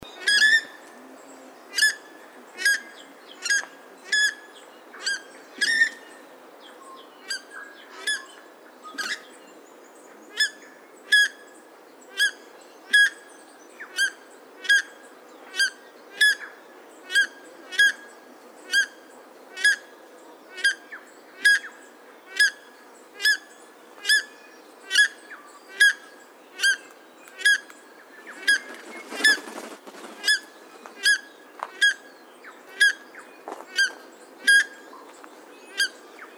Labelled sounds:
Australasian Swamphen (Porphyrio melanotus)
- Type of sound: call
- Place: Tawharanui Regional Park, Auckland, Auckland, New Zealand
- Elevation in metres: 20
- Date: 2015-11-27 10:30
- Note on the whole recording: Alarm call (due to our presence, no doubt) from one of a pair in grassy pasture edge by native bush. Wingbeats at about 0:28 are from a Tui. Note the deep bass at start of most every other call